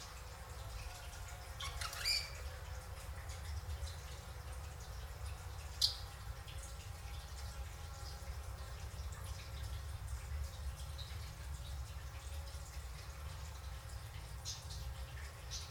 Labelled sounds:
Eurasian Crag Martin (Ptyonoprogne rupestris)